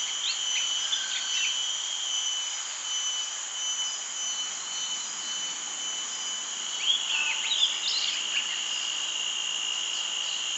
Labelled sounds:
Green-backed Flycatcher (Ficedula elisae)
- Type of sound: subsong
- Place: Bukit Timah Nature Reserve, Singapore
- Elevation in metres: 70
- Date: 2021-02-17 10:00